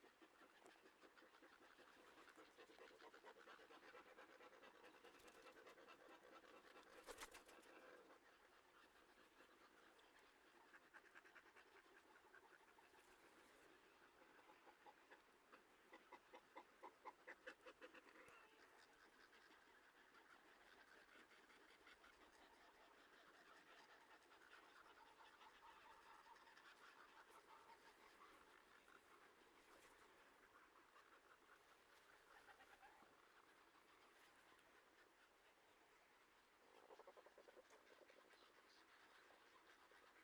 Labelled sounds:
Antarctic Petrel (Thalassoica antarctica)